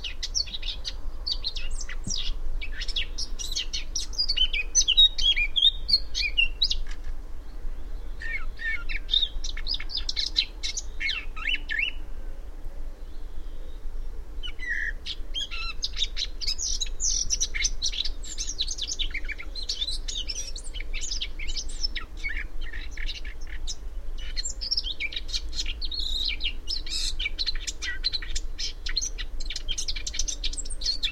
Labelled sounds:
Eurasian Blackcap (Sylvia atricapilla)
- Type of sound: song